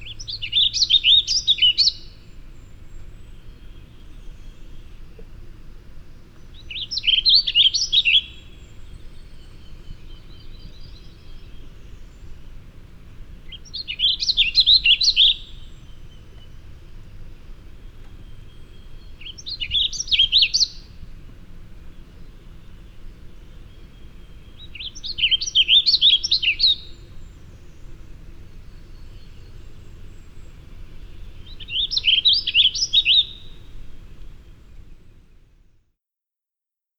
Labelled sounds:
Warbling Vireo (Vireo gilvus)
- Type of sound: song